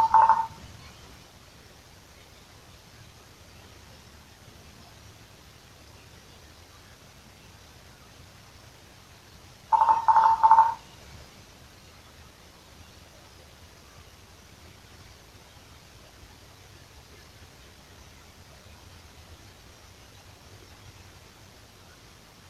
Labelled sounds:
Northern Raven (Corvus corax)